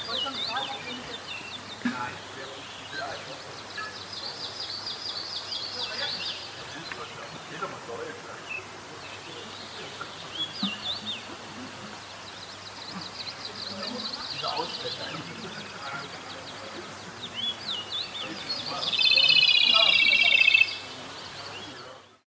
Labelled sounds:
Rufous-tailed Robin (Larvivora sibilans)
- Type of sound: song